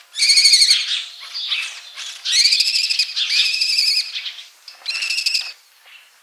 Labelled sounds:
Lesser Kestrel (Falco naumanni)
- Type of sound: call, trill
- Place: Saint-Pons-de-Mauchiens, Hérault, Languedoc-Roussillon Midi-Pyrénées, France
- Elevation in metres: 120
- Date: 2017-04-11 19:00